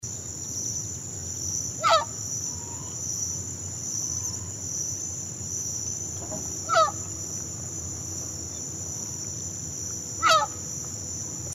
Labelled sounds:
Horned Screamer (Anhima cornuta)
- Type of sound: call
- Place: Dique do Furadinho, Cubatão, São Paulo, Brazil
- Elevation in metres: 10
- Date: 2015-02-21 07:00